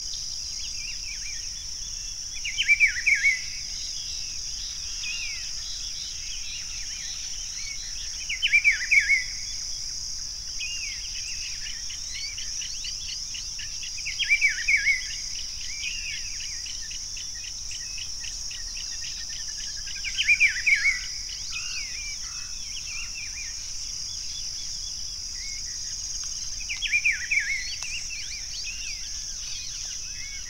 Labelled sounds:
Rufous-browed Peppershrike (Cyclarhis gujanensis)
- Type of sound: song
- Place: Sao Francisco do Conde, Bahia, Brazil
- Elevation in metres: 0
- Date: 2004-02-07 05:30
- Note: ID certainty 100%. (Archiv. tape 309 side A track 25 seq. A)